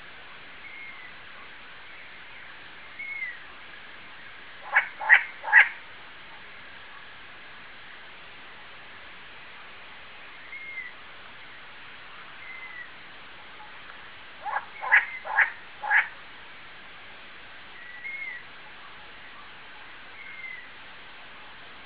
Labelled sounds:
Long-eared Owl (Asio otus)